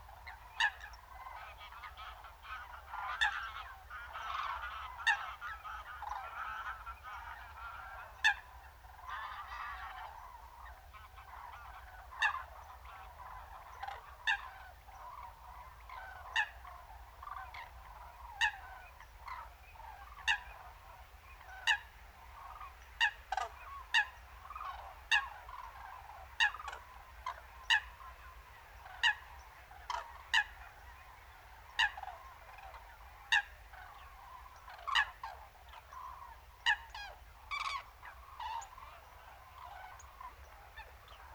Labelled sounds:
Common Crane (Grus grus)
- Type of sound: flight call